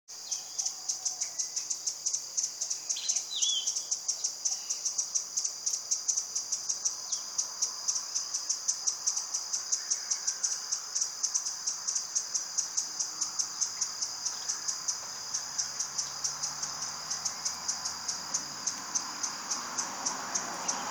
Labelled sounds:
Cinnamon Hummingbird (Amazilia rutila)
- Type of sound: call
- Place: Finca Cashapa, Rio Amarillo, Sta. Rita de Copán, Honduras
- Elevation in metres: 700
- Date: 2014-11-29 11:00
- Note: The bird was calling while perched on a branch. Weather: cloudy with light rain, temperature aprox. 20 °C